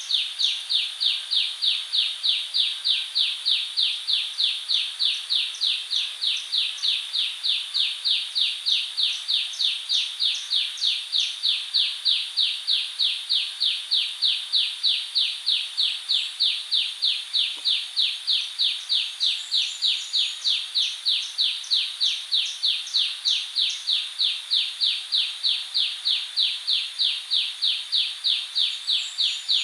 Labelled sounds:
Little Spiderhunter (Arachnothera longirostra)
- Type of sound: song